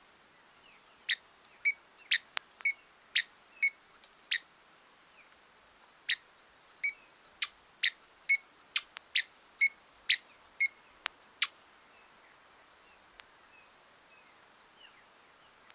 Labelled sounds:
Hooded Visorbearer (Augastes lumachella)
- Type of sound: song